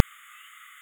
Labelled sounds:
Swainson's Thrush (Catharus ustulatus)
- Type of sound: flight call
- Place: Concord, Middlesex, Massachusetts, United States
- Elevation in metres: 50
- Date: 2014-09-22 20:45